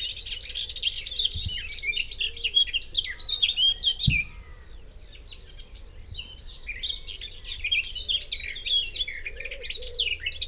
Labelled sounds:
Garden Warbler (Sylvia borin)
- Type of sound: song